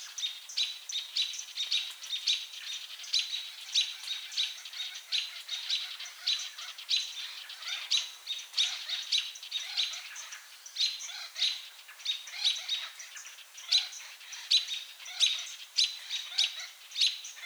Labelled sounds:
American Robin (Turdus migratorius)
- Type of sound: alarm call